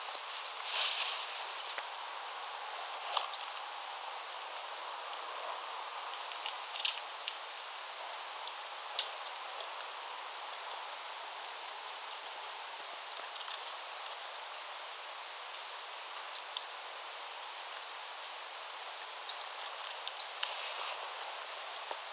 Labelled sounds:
Goldcrest (Regulus regulus)
- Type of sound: alarm call, call, song
- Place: Eastern Region, Iceland
- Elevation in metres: 130
- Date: 2018-08-05 06:00